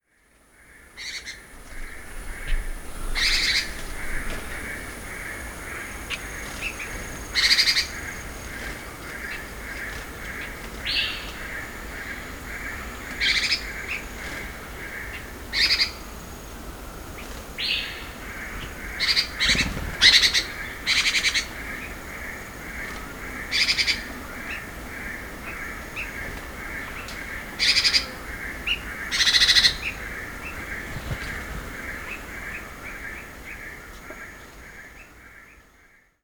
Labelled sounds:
Ashy Bulbul (Hemixos flavala)
- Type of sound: call
- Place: Thi Nuey Station, Thung Yai Naresuan Wildlife Sanctuary, Thailand
- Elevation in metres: 900
- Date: 2016-12-31 16:35
- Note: Several individuals taking an evening bath in a shallow stream